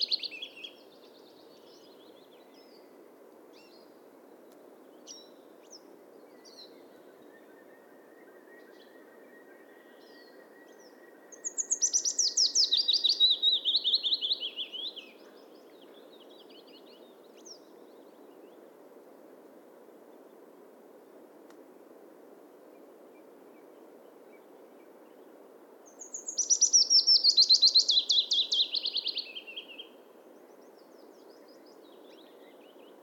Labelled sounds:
Willow Warbler (Phylloscopus trochilus)
- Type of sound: song